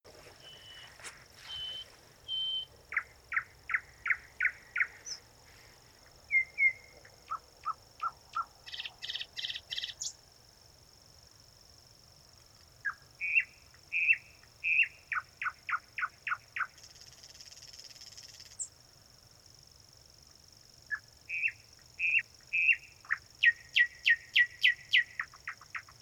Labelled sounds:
Thrush Nightingale (Luscinia luscinia)
- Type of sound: song
- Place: Allikõnnu, Põhja-Pärnumaa Rural Municipality, Pärnu maakond, Estonia
- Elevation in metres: 2
- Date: 2020-05-23 01:00